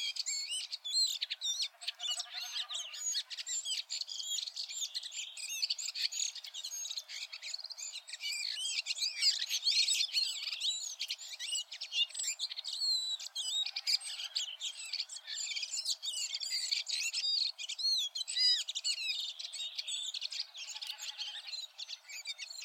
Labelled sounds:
Redwing (Turdus iliacus)
- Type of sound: song